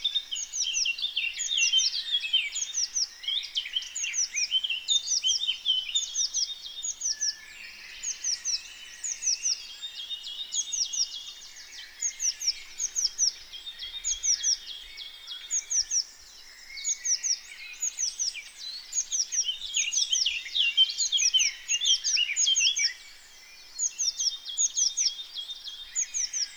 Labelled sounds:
Eurasian Blue Tit (Cyanistes caeruleus)